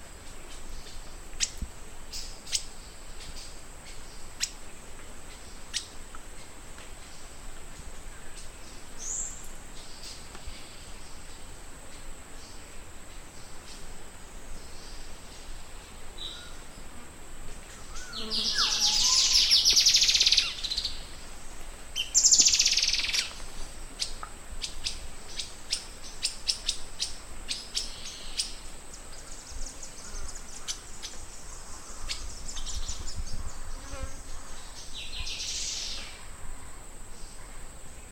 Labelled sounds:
Sao Tome Weaver (Ploceus sanctithomae)
- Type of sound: call